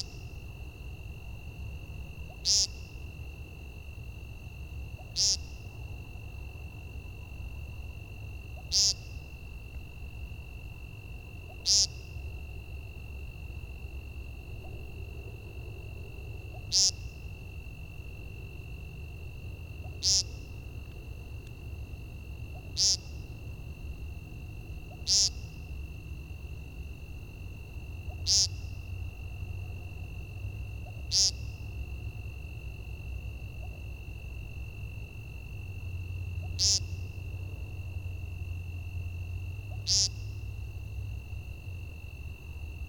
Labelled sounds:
American Woodcock (Scolopax minor)
- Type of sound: call